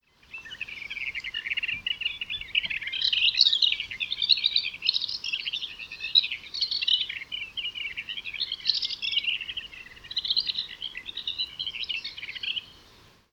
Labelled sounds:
Booted Warbler (Iduna caligata)
- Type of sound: song
- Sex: male
- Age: adult
- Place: Sundre Ornithological station, Gotland, Gotlands län, Sweden
- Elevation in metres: 10
- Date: 2020-06-01 10:05